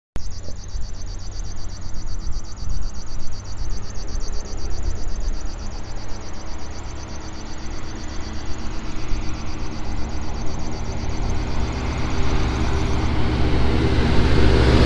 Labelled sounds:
River Warbler (Locustella fluviatilis)
- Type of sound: song
- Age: adult
- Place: Nieuwemolen, Netherlands
- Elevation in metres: -0
- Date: 2021-06-04 15:40